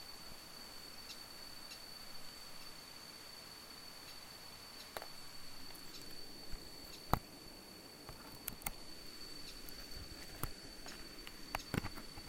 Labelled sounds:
Tablas Fantail (Rhipidura sauli)
- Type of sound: call
- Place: Dubduban, San agustin, Tablas, Philippines
- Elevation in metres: 50
- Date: 2018-04-13 10:30